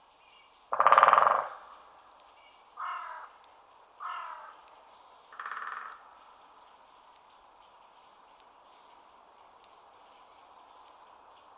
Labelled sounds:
Great Spotted Woodpecker (Dendrocopos major)